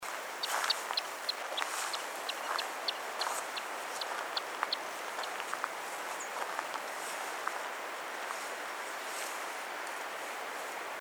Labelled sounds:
Streak-throated Canastero (Asthenes humilis)
- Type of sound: call
- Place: Pongo, La Paz Department, Bolivia
- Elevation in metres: 3700
- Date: 2014-09-18 10:00
- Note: Response to playback (from Abra Malaga) from a pair in rocky jumble above treeline with very low vegetation. Perched on rocks while giving these notes